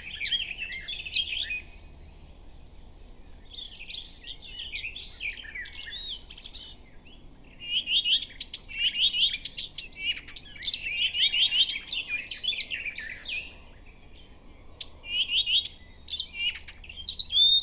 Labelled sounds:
Blyth's Reed Warbler (Acrocephalus dumetorum)
- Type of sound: song